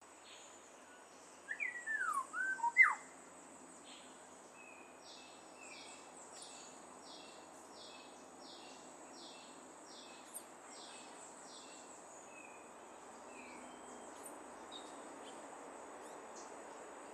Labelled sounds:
Black-bellied Wren (Pheugopedius fasciatoventris)
- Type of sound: song
- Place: Tárcoles (near Tarcoles), Garabito, Puntarenas Province, Costa Rica
- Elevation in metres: 50
- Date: 2024-01-09 10:00